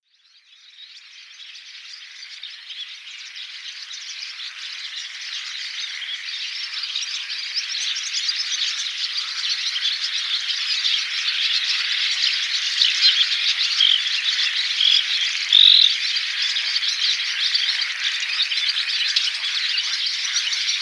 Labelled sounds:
Barn Swallow (Hirundo rustica)
- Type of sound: alarm call, call, flight call, song
- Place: Ooij, Ubbergen, Gelderland, Netherlands
- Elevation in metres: 10
- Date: 2019-06-17 04:17